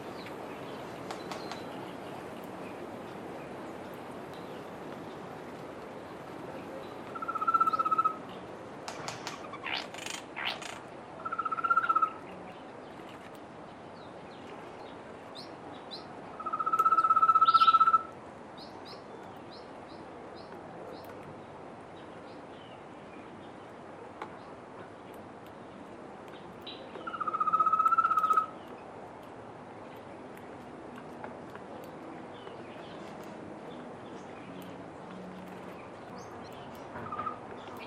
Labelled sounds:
Olive Bushshrike (Chlorophoneus olivaceus)
- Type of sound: call
- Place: Grahamstown, Western District, Eastern Cape, South Africa
- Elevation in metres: 600
- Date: 2017-01-30 09:30
- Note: Bird heard calling while foraging in a tree in a suburban garden in summer